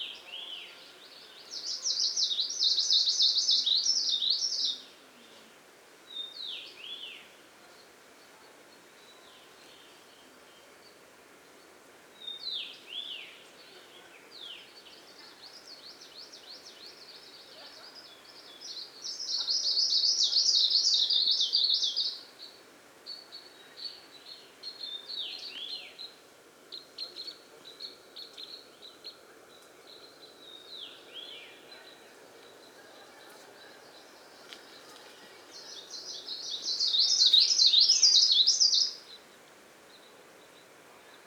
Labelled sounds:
Two-barred Warbler (Phylloscopus plumbeitarsus)
- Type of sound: song